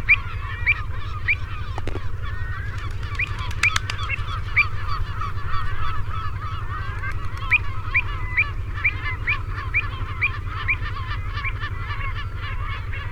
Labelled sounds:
Pied Avocet (Recurvirostra avosetta)